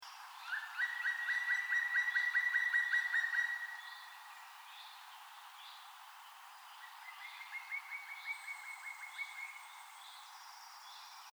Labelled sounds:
Black Woodpecker (Dryocopus martius)
- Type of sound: song
- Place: Naturpark Stromberg-Heuchelberg, Baden-Württemberg, Germany
- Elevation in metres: 380
- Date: 2014-03-25
- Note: Afternoon. Second bird answering form afar